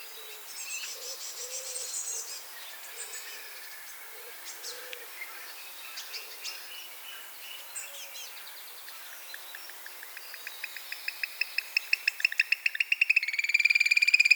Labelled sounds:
Eurasian Oystercatcher (Haematopus ostralegus)